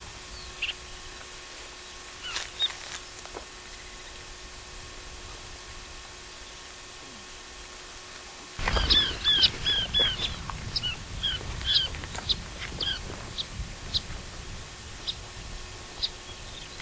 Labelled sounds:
Blanford's Snowfinch (Pyrgilauda blanfordi)
- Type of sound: alarm call, call
- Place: Haixi, Qinghai, China
- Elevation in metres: 3300
- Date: 2014-07-05 10:30